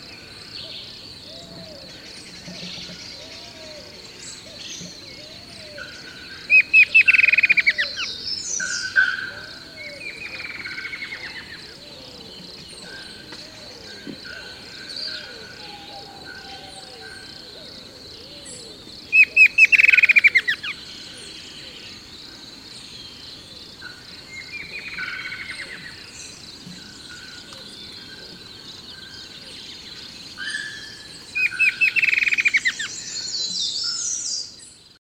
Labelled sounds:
Rufous-margined Antwren (Herpsilochmus rufimarginatus)
- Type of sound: song